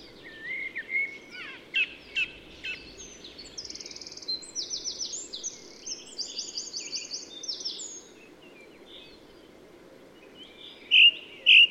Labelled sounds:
Ring Ouzel (Turdus torquatus)
- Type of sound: song